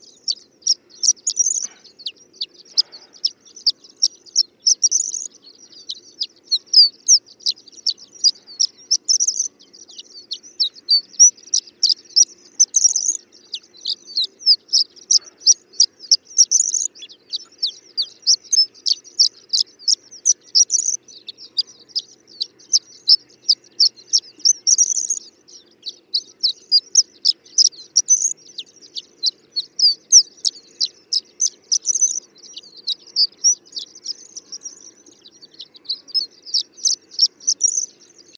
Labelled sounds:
Horned Lark (Eremophila alpestris)
- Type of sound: song